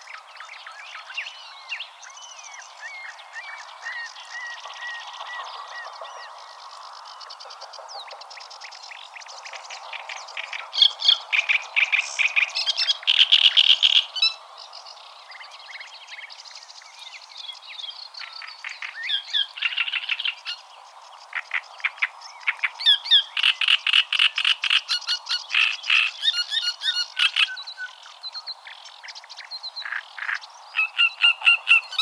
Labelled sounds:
Great Reed Warbler (Acrocephalus arundinaceus)
- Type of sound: song